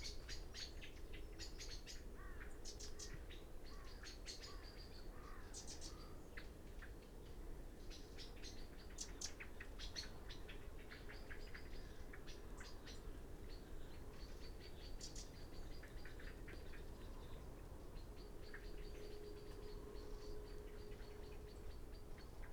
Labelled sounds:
Common Blackbird (Turdus merula)